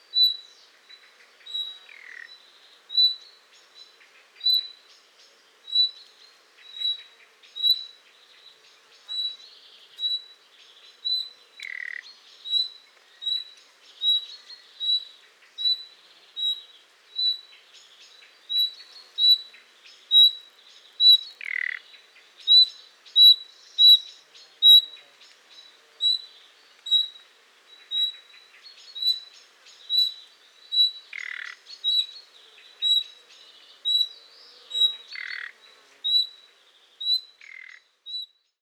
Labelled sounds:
Common Nightingale (Luscinia megarhynchos)
- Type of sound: alarm call